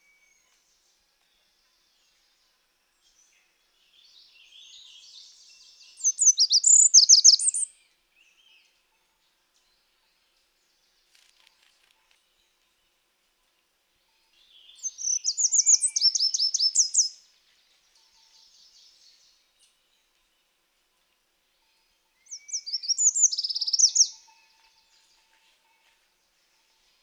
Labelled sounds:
Red Warbler (Cardellina rubra)
- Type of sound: song